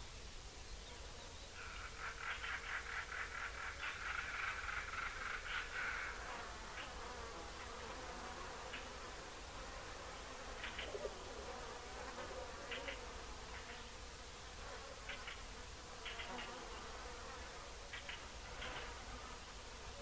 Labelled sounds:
European Roller (Coracias garrulus)
- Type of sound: call